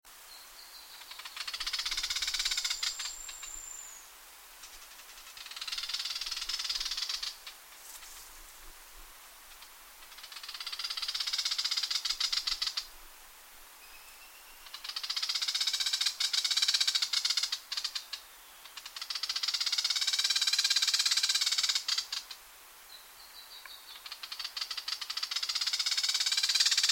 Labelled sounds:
Buff-browed Foliage-gleaner (Syndactyla rufosuperciliata)
- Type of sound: song
- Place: Ribeirão Quati, Parque Nacional da Serra do Itajaí, Indaial, Santa Catarina, Brazil
- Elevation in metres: 600
- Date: 2009-08-18 15:10